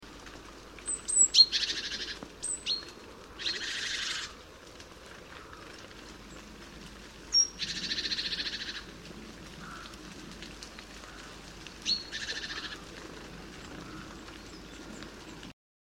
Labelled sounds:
Great Tit (Parus major)
- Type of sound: song
- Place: Le Montellier, Ain, Auvergne-Rhône-Alpes, France
- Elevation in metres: 300
- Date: 2018-12-23 09:00